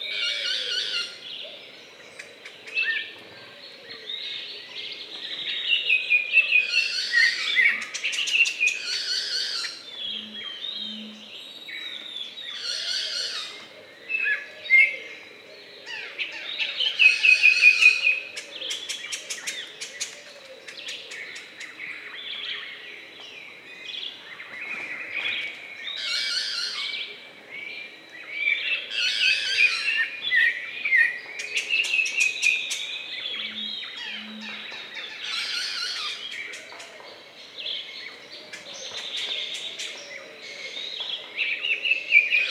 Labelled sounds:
Red-crowned Ant Tanager (Habia rubica)